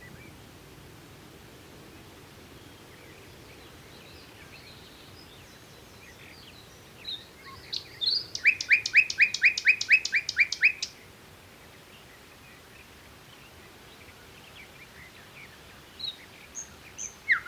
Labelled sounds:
Thrush Nightingale (Luscinia luscinia)
- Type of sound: song